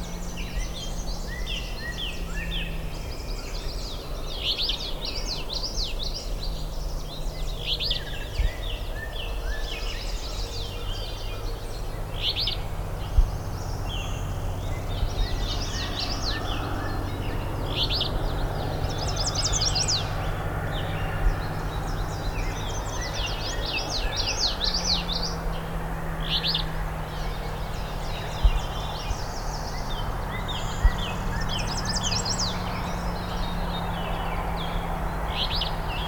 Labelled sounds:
Alder Flycatcher (Empidonax alnorum)
- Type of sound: song